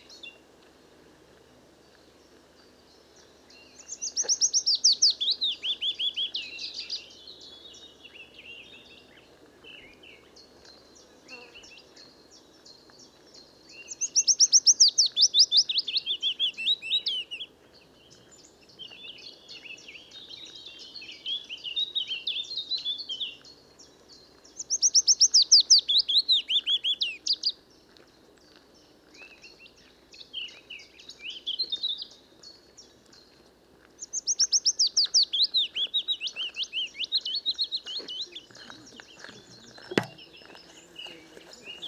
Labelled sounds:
Willow Warbler (Phylloscopus trochilus)
- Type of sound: song